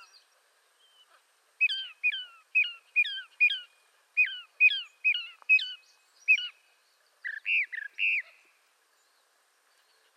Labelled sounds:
Northern Mockingbird (Mimus polyglottos)
- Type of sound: song